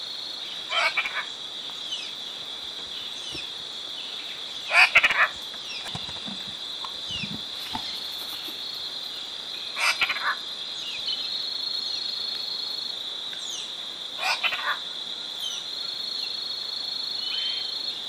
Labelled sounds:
Squirrel Cuckoo (Piaya cayana)
- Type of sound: call
- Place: Nerópolis, Goiás-Fundação Paulo de Tarso, Brazil
- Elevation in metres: 850
- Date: 2020-06-01 8:57